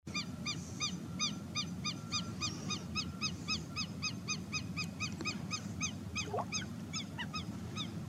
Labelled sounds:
Southern Lapwing (Vanellus chilensis)
- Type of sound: alarm call
- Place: Pontal da Barra, Maceió, Alagoas, Brazil
- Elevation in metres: 0
- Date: 2021-05-07 09:30